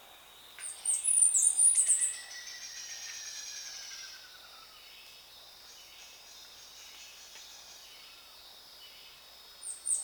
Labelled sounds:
Lineated Foliage-gleaner (Syndactyla subalaris)